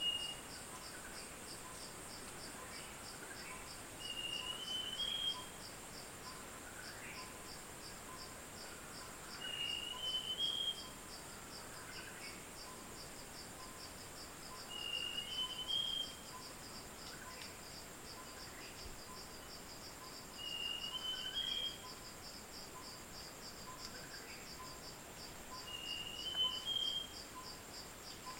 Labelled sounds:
Grey-throated Tit-Flycatcher (Myioparus griseigularis)
- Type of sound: song